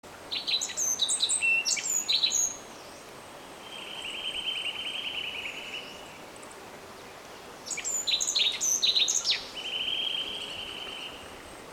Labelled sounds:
Black-faced Bunting (Emberiza spodocephala)
- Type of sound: song
- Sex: male
- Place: Mikhaylovskiy rayon, Primorskiy kray, Russian Federation
- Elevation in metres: 260
- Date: 2015-04-27 09:30